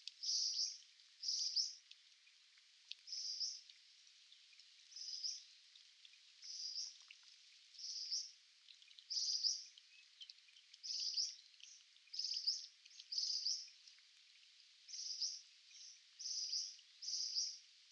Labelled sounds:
Swinhoe's Minivet (Pericrocotus cantonensis)
- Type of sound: call